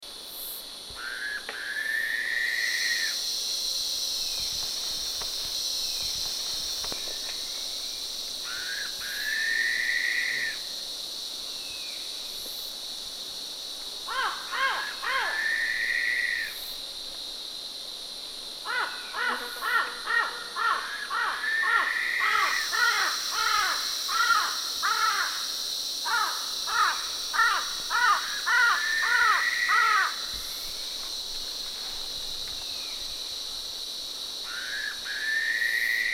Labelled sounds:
Black-faced Pitta (Pitta anerythra)
- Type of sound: song
- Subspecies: anerythra
- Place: c2km SW of Tiratonga, Isabel Province, Solomon Islands
- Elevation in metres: 680
- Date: 2015-09-24 09:39
- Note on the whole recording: Different bird to XC290201